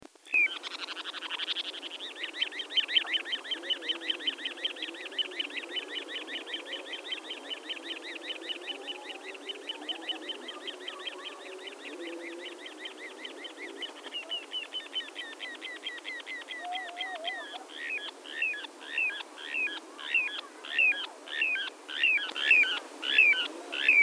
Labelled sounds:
Little Ringed Plover (Charadrius dubius)
- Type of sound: flight call
- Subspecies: curonicus
- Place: UB Ponds (sewage works) Ulaanbaatar, Mongolia
- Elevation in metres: 1300
- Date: 2013-05-13 16:00
- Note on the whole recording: This is presumably a display flight, made by a bird flying around ponds surrounded by areas of shingle